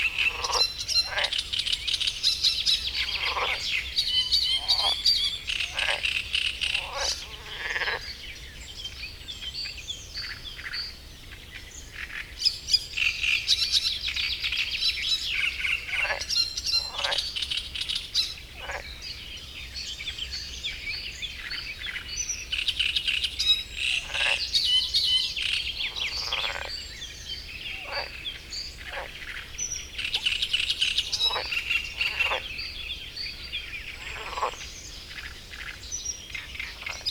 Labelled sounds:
Great Reed Warbler (Acrocephalus arundinaceus)
- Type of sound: song